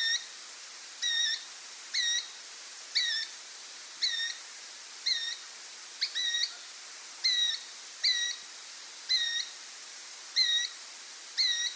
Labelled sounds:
White-lored Spinetail (Synallaxis albilora)
- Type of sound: call